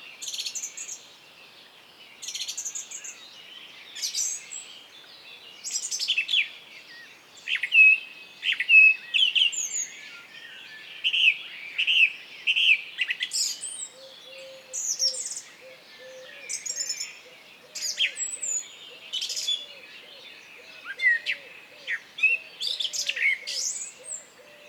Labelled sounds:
Song Thrush (Turdus philomelos)
- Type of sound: song